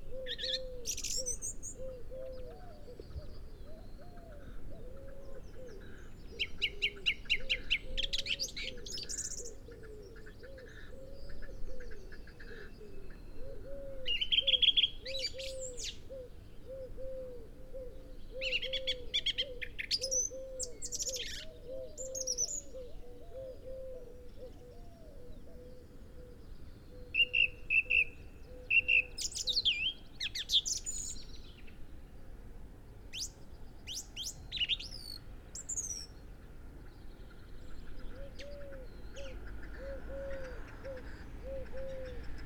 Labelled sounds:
Song Thrush (Turdus philomelos)
- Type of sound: song